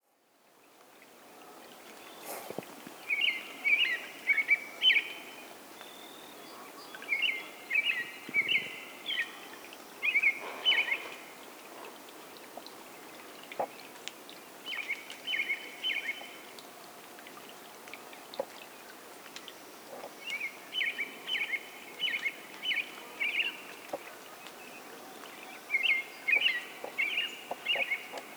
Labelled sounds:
American Robin (Turdus migratorius)
- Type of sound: song
- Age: adult
- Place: Milburn Road South, Cardigan, Prince Edward Island, Canada
- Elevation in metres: 30
- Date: 2022-04-10 07:52